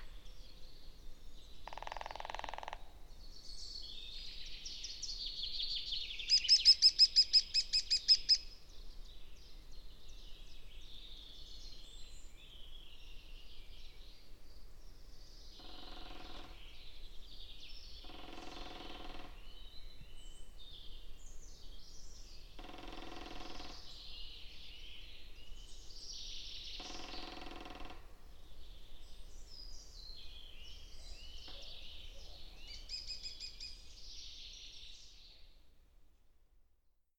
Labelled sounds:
Lesser Spotted Woodpecker (Dryobates minor)